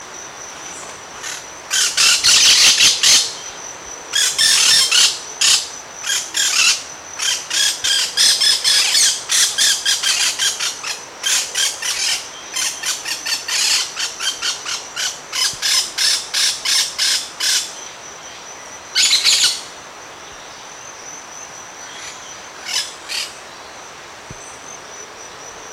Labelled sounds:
Brown-throated Parakeet (Eupsittula pertinax)
- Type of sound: call
- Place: El Limon area, Aragua, Venezuela
- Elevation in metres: 500
- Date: 1992-11-22
- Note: ID certainty 100%. (Archiv. tape 3 side A track 40 seq. A)